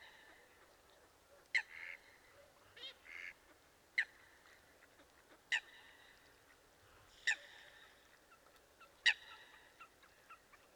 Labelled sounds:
Eurasian Coot (Fulica atra)
- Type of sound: call